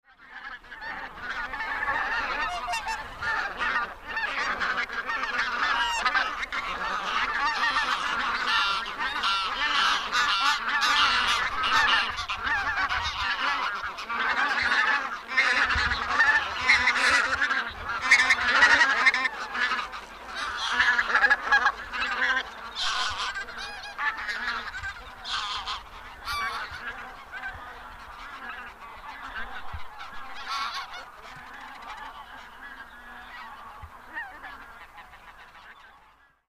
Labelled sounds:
Tundra Bean Goose (Anser serrirostris)
- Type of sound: call
- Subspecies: rossicus
- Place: Rethem/Aller, Niedersachsen, Germany
- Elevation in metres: 20
- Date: 2010-02-14 11:00
- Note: flock of bean geese flying in to feed. Recording Equipment: Telinga Pro7 + Tascam HDP2